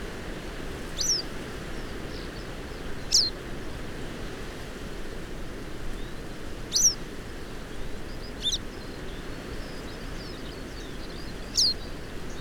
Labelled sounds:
Western Yellow Wagtail (Motacilla flava)